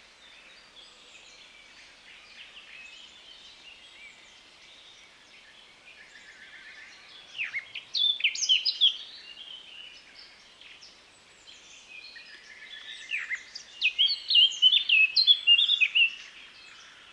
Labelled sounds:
Eurasian Blackcap (Sylvia atricapilla)
- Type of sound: song